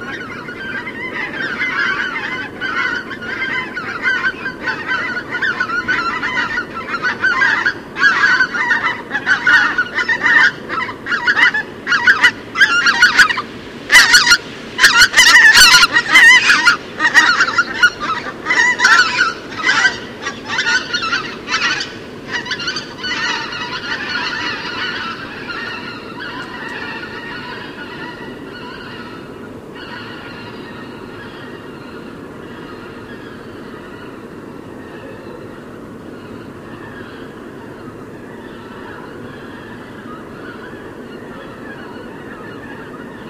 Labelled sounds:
Greater White-fronted Goose (Anser albifrons)